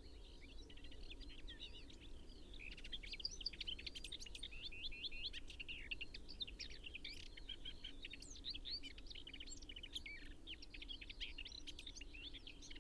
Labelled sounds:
Lesser Whitethroat (Curruca curruca)